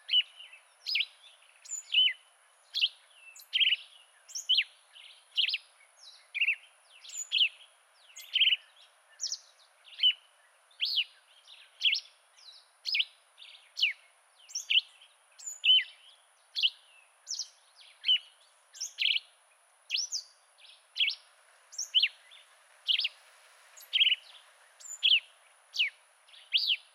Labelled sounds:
Yellow-green Vireo (Vireo flavoviridis)
- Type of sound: song